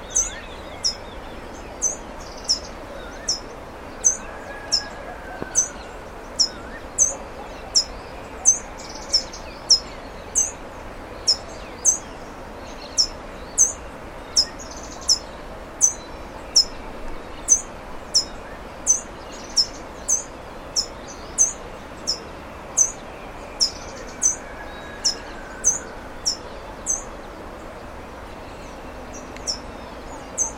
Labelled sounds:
Buff-throated Warbling Finch (Microspingus lateralis)
- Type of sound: song